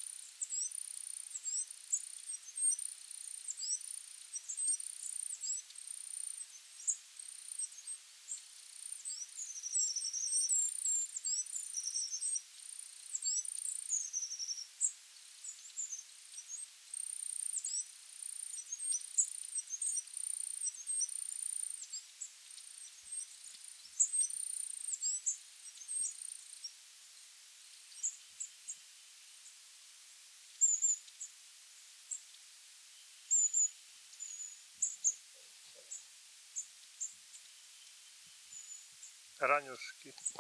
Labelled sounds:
Long-tailed Tit (Aegithalos caudatus)